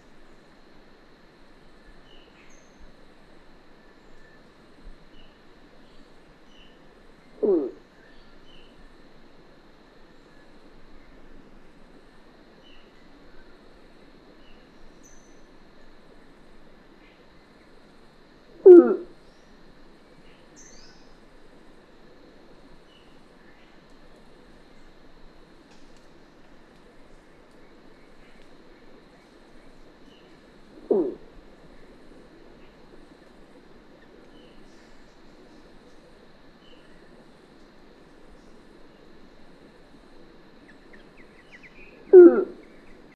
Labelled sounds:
Papuan Eagle (Harpyopsis novaeguineae)
- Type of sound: call